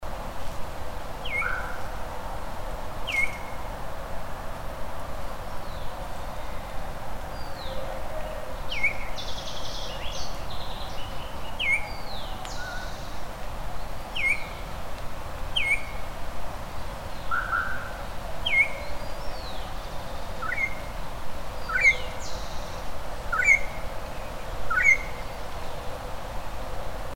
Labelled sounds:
Venezuelan Troupial (Icterus icterus)
- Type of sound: song
- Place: Humedal de Cordoba, Bogota, Cundinamarca, Colombia
- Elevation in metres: 2600
- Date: 2007-08-10 10:15